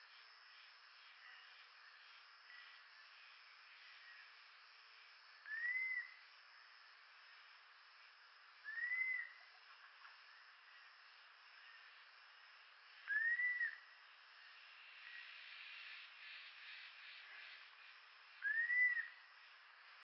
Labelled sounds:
Dusky-capped Flycatcher (Myiarchus tuberculifer)
- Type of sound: call